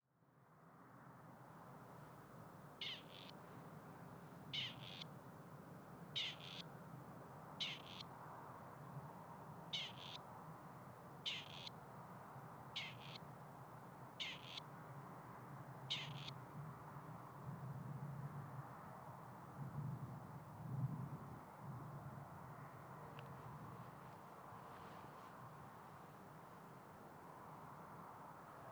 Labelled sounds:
Grey Partridge (Perdix perdix)
- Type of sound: song
- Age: adult
- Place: Ludwigsburg (near Markgröningen), Stuttgart, Baden-Württemberg, Germany
- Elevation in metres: 320
- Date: 2023-03-03 18:40
- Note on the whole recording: Schönbühlhof: Feldflur 1 Re-BW-238 / SNW_22 (MsB-Re). Recording set Monitoring seltener Brutvögel - Rebhuhn Perdix perdix